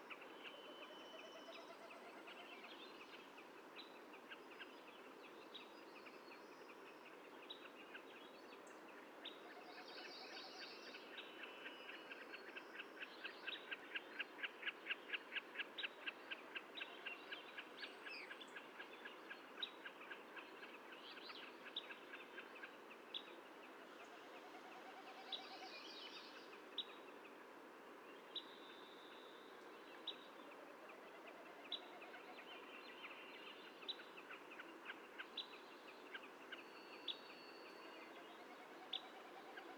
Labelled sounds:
Wilson's Snipe (Gallinago delicata)
- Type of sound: song